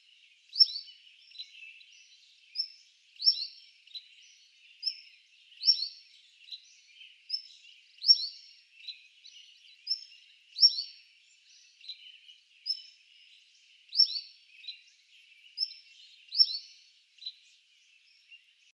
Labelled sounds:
Cordilleran Flycatcher (Empidonax occidentalis)
- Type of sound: song